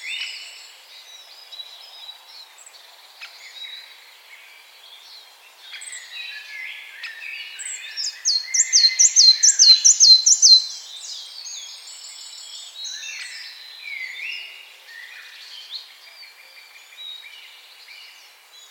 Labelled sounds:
Red-breasted Flycatcher (Ficedula parva)